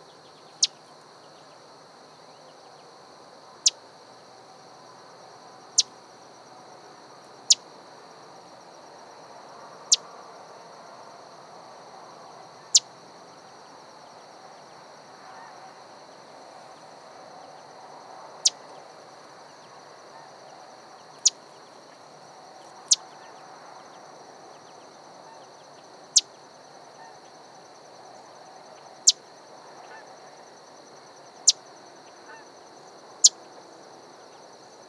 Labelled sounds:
Sedge Wren (Cistothorus stellaris)
- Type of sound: call